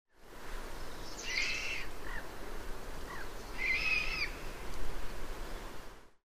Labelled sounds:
Bonelli's Eagle (Aquila fasciata)
- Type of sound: song
- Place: Dhofar, Tawi Atayr, Oman
- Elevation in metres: 600
- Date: 2023-01-26 09:00